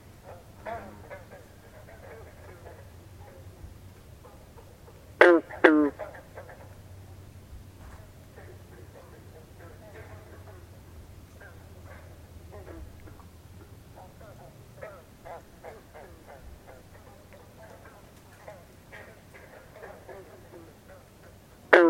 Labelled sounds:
Bronze Frog (Aquarana clamitans)
- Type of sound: advertisement call